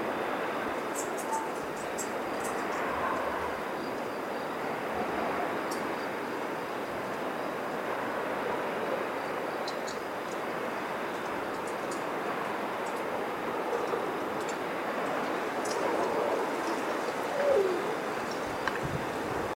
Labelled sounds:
Northern White-faced Owl (Ptilopsis leucotis)
- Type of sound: song